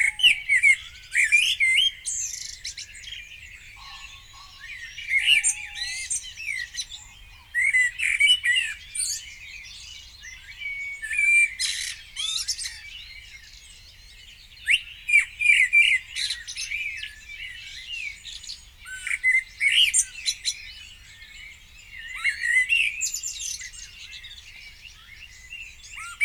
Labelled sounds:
Common Blackbird (Turdus merula)
- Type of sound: song